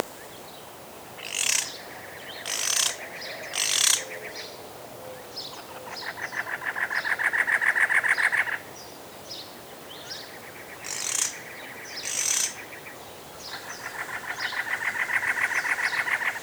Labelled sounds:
Cactus Wren (Campylorhynchus brunneicapillus)
- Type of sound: call, song
- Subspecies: couesi
- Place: Finisterra, Pima County, Arizona, United States
- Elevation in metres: 950
- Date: 2023-03-06 08:00